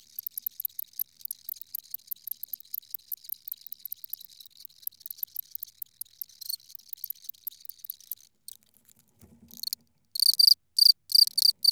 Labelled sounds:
Field Cricket (Gryllus campestris)
- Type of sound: courtship song